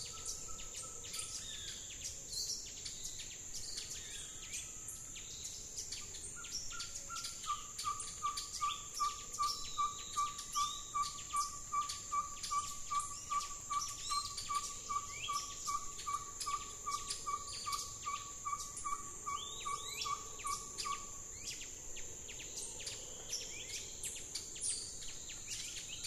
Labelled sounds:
Ferruginous Pygmy Owl (Glaucidium brasilianum)
- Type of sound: song